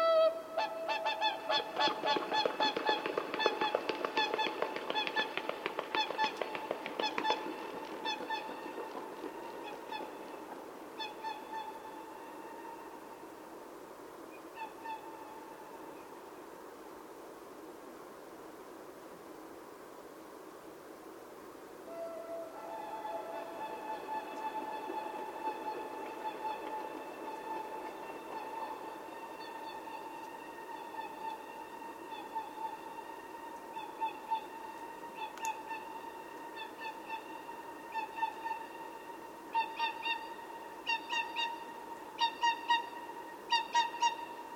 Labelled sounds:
Whooper Swan (Cygnus cygnus)